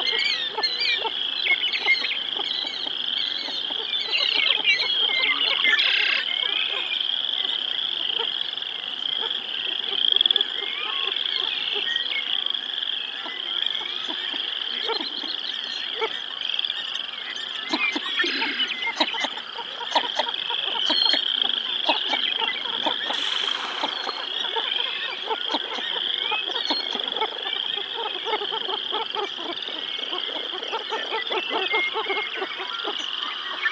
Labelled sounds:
Wilson's Phalarope (Phalaropus tricolor)